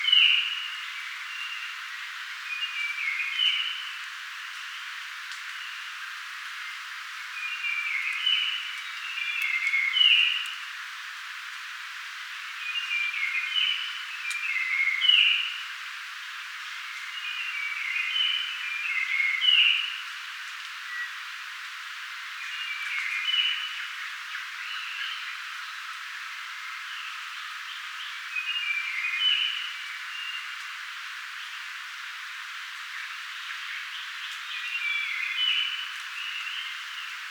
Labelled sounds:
Dapple-throat (Arcanator orostruthus)
- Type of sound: song